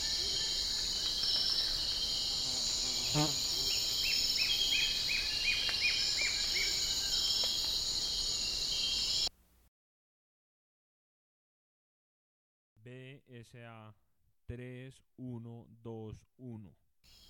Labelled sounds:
White-flanked Antwren (Myrmotherula axillaris)